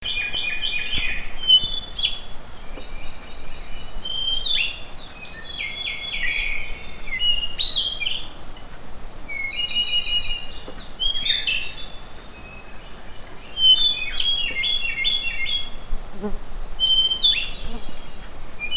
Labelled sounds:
Ryukyu Robin (Larvivora komadori)
- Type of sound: song
- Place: Yuwandake area, Amami Island, Japan
- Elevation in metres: 300
- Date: 2014-05-31 06:30